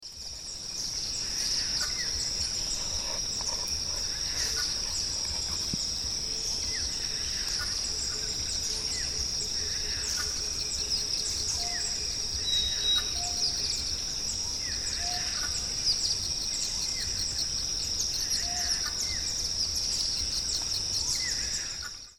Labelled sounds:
Splendid Starling (Lamprotornis splendidus)
- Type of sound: call
- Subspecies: splendidus
- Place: Forêt d'Ebogo, Nyong-et-So, Cameroon
- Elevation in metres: 650
- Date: 2012-12-16 07:00